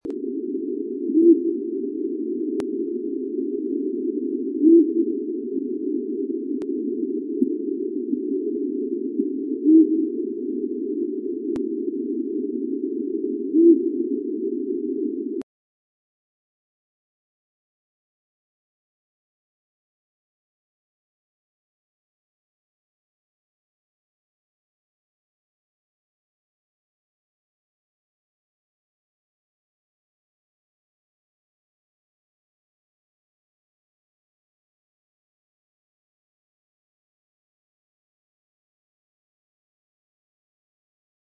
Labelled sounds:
Stygian Owl (Asio stygius)
- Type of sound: call
- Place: Monte Alegre, state of Pará, Brazil
- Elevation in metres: 0
- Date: 2006-09-21 19:00
- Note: Amazonian cerrado. Heavily filtered and amplified